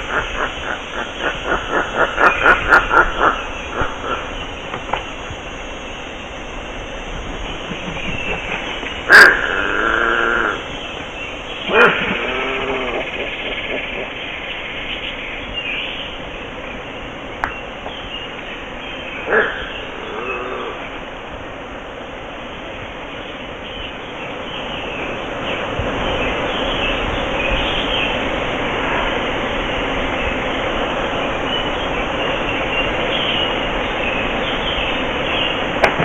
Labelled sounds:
Palm-nut Vulture (Gypohierax angolensis)
- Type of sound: call